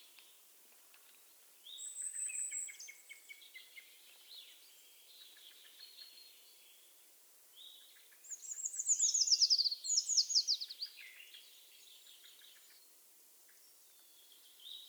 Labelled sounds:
Eurasian Treecreeper (Certhia familiaris)
- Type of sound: song